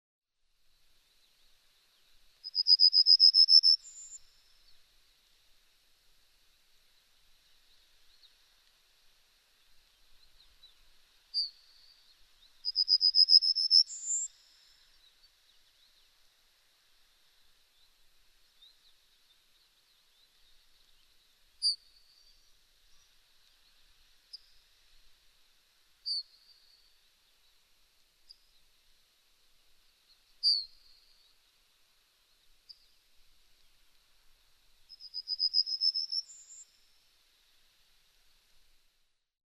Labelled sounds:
Pine Bunting (Emberiza leucocephalos)
- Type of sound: song and call
- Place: Issyk Kul, Kyrgyzstan
- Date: 2023-05-21 06:00